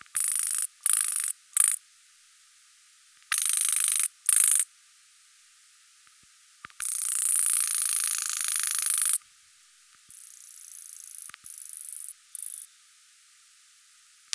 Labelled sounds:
Mountain Katydid (Acripeza reticulata)
- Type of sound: calling song
- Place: Australian Capital Territory, Mt. Gingera, Australia
- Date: 1989-03-04 05:00